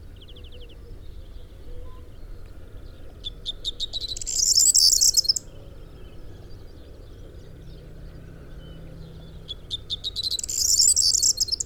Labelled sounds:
Corn Bunting (Emberiza calandra)
- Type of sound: song